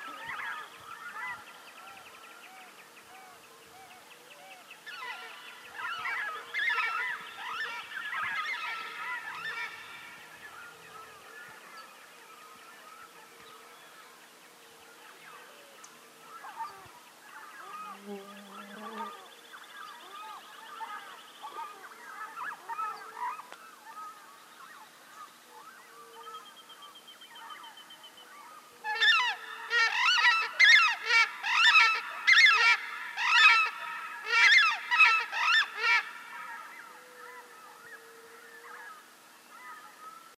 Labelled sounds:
Southern Screamer (Chauna torquata)
- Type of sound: duet